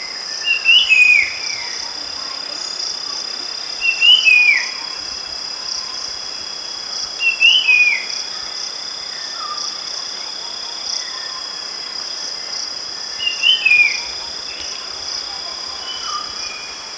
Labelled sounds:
Brown-capped Babbler (Pellorneum fuscocapillus)
- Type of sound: song